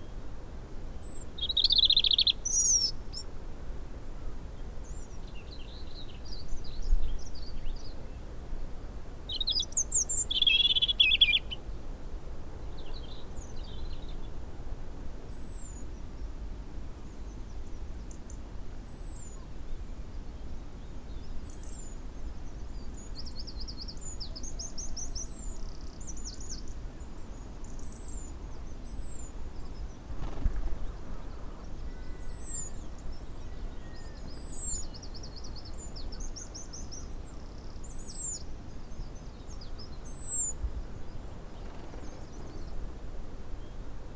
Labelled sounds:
European Robin (Erithacus rubecula)